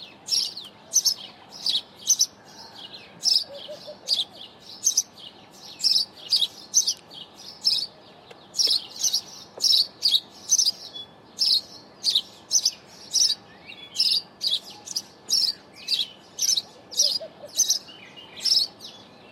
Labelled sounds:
House Sparrow (Passer domesticus)
- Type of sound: song